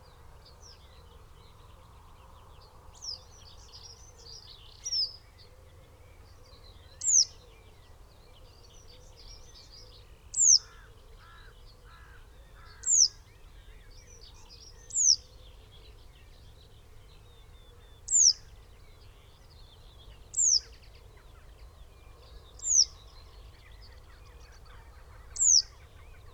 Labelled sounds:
Western Yellow Wagtail (Motacilla flava)
- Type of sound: call, flight call, song
- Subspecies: flavissima
- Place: Ryedale District, (near Helperthorpe), North Yorkshire, England, United Kingdom
- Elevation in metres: 80
- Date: 2019-05-10 06:45